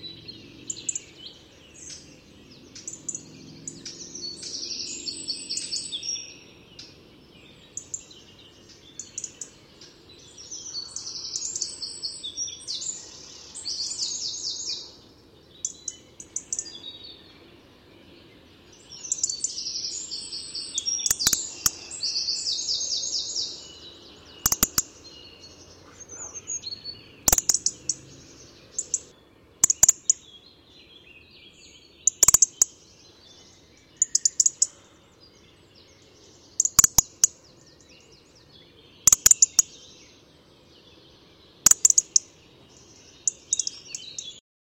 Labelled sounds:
Eurasian Wren (Troglodytes troglodytes)
- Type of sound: song